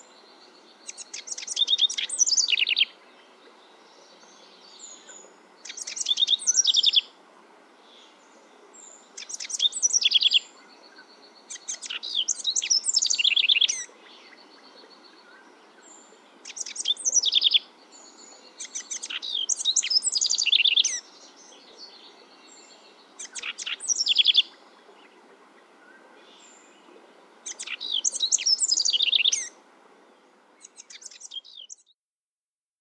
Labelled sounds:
House Wren (Troglodytes aedon)
- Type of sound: song